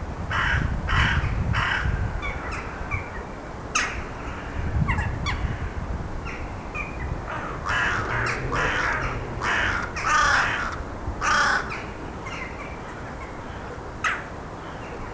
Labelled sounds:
Hooded Crow (Corvus cornix)